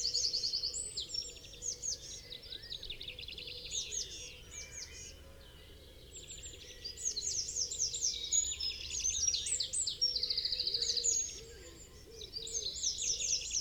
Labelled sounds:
Eurasian Wren (Troglodytes troglodytes)
- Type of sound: song